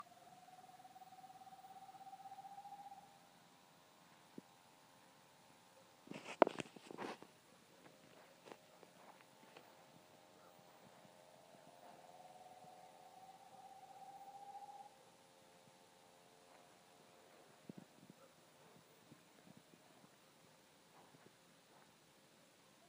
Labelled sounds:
Undulated Antpitta (Grallaria squamigera)
- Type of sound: song
- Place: La Calera, Cundinamarca, Colombia
- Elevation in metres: 2908
- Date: 2017-07-05 06:30
- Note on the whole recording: Hear the last 3 nights in intervals between 3 to 6 am. Unknown location but same area: trees forming a small patch of forested area in a mix of pastures in the countryside near city of Bogota. Last nights have been cold (less than 7ºC). It sings for almost an hour